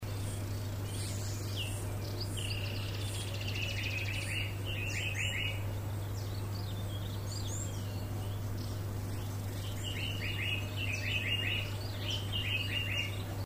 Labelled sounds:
African Paradise Flycatcher (Terpsiphone viridis)
- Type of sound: call, song
- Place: Hoedspruit, South Africa
- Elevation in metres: 523
- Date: 2009-01-12 05:45